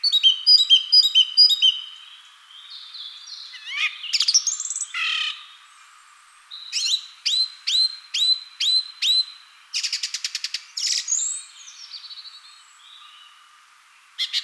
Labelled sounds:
Song Thrush (Turdus philomelos)
- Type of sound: song